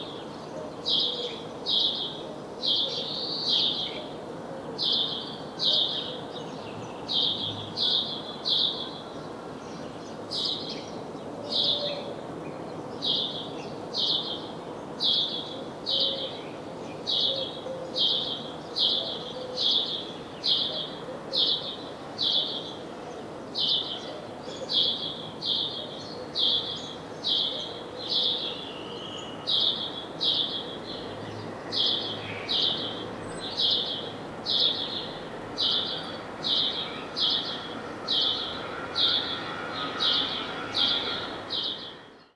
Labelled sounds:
House Sparrow (Passer domesticus)
- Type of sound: call